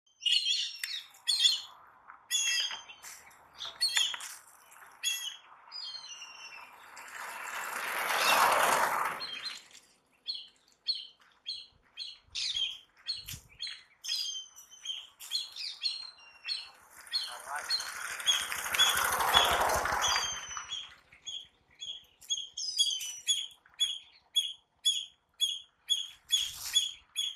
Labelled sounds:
Indian Grey Hornbill (Ocyceros birostris)
- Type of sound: call
- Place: Abhapur, Sabarkatha, Gujarat, India
- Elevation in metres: 300
- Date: 2015-03-08 09:30
- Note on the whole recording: We observed three Indian Grey Hornbill, calling vigorously from top branches of tree situated on roadside river bank. One of them was male of Indian Grey Hornbill